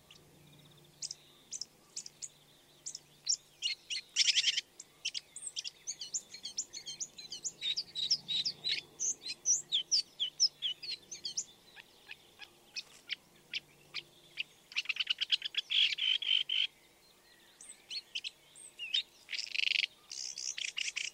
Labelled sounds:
Red-backed Shrike (Lanius collurio)